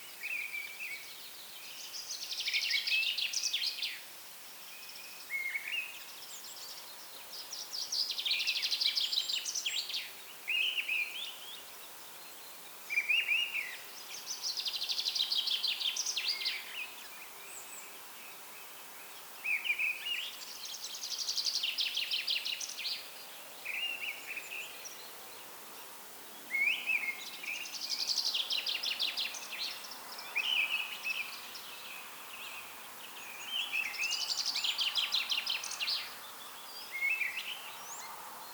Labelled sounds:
Mistle Thrush (Turdus viscivorus)
- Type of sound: song